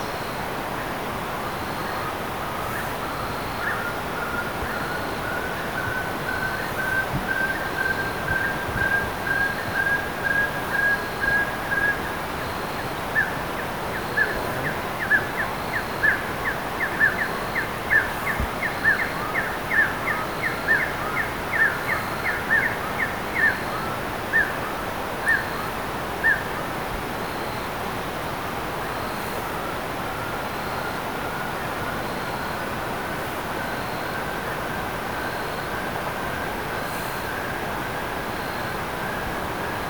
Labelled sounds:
Taiwan Partridge (Arborophila crudigularis)
- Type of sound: duet, song
- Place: Giant Camphor Tree, Nantou County, Taiwan Province, Taiwan
- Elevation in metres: 1300
- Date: 2018-11-11 05:59